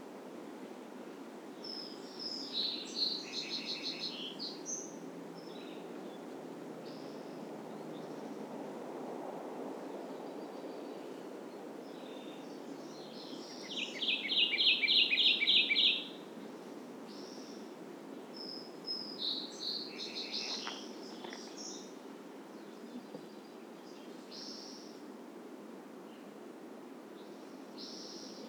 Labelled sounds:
Kentucky Warbler (Geothlypis formosa)
- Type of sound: song